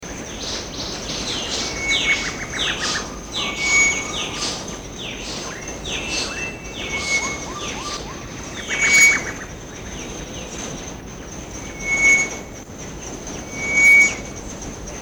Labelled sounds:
White-collared Monarch (Symposiachrus vidua)
- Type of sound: song
- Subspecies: vidua
- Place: Hauta, Makira, Solomon Islands
- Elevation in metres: 500
- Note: co-ordinates from google earth but should be close